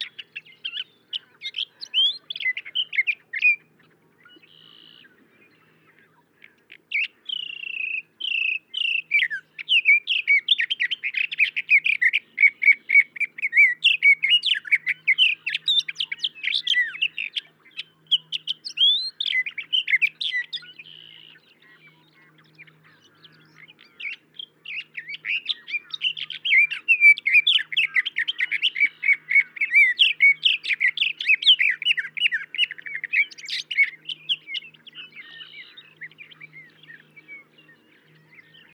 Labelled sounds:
Sage Thrasher (Oreoscoptes montanus)
- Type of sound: song